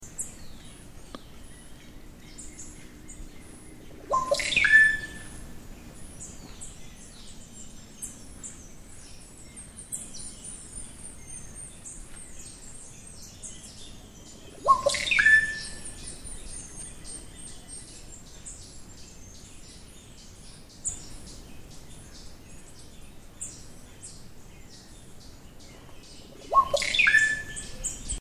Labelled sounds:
Russet-backed Oropendola (Psarocolius angustifrons)
- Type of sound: song
- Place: San Isidro lodge, Napo, Ecuador
- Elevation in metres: 2200
- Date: 2012-12-25 07:00